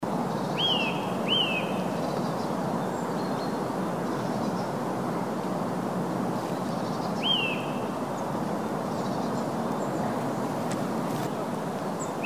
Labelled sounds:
Eurasian Nuthatch (Sitta europaea)
- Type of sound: song
- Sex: male
- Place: Biryulevskiy Dendropark (near Moskva), Moskva, Мосцощ Област, Russian Federation
- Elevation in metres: 170
- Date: 2019-03-11 12:30